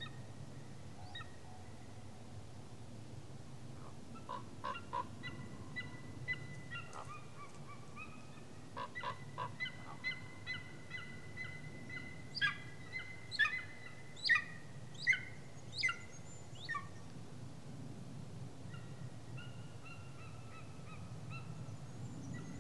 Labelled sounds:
Golden Eagle (Aquila chrysaetos)